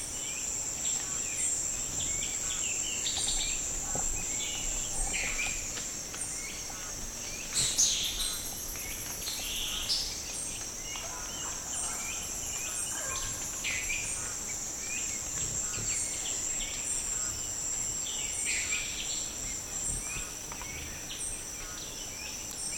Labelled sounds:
Golden-headed Manakin (Ceratopipra erythrocephala)